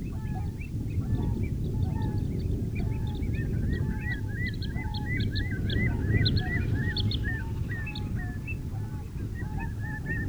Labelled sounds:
Little Stint (Calidris minuta)
- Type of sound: call, flight call
- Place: Oldzeyte, O'lziit, Ovorkhangai, Mongolia
- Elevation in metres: 1700
- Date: 2023-05-28 21:51